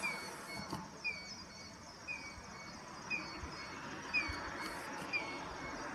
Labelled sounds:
African Grey Hornbill (Lophoceros nasutus)
- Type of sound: call
- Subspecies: nasutus
- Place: Rojal, Ragal Almaa, Aseer Province, Saudi Arabia
- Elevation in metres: 1100
- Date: 2018-08-25 07:00